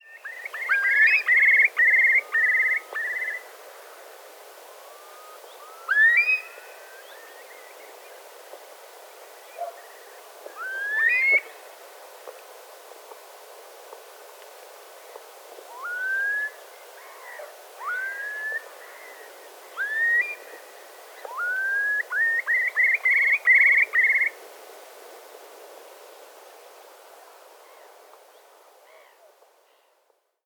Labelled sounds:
Eurasian Curlew (Numenius arquata)
- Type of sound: flight call, song
- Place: Saltfjärden, Kirkkonummi, Uusimaa, Finland
- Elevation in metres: 0
- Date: 2017-04-24 18:46